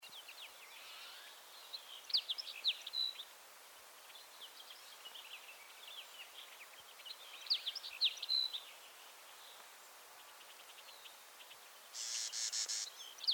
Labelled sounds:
Bell's Sparrow (Artemisiospiza belli)
- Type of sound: song
- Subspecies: canescens
- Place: Butterbredt Canyon, Kern County, California, United States
- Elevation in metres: 1200
- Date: 1997-03-20